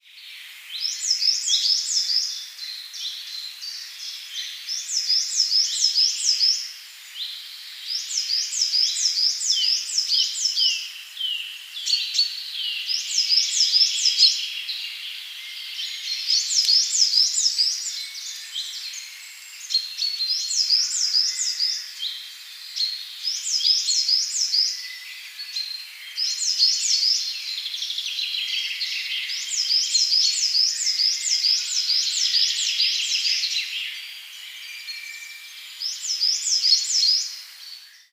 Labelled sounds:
Coal Tit (Periparus ater)
- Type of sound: song
- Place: Riesewohld, Dithmarschen, Schleswig-Holstein, Germany
- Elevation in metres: 26
- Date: 2008-04-19